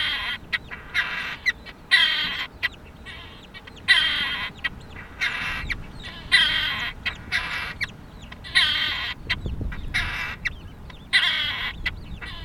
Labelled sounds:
European Storm Petrel (Hydrobates pelagicus)